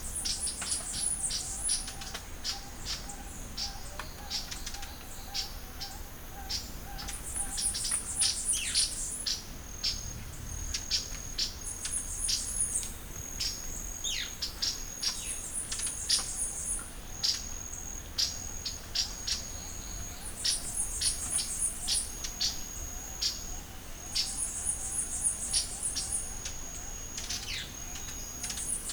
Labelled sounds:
Dusky-faced Tanager (Mitrospingus cassinii)
- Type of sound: call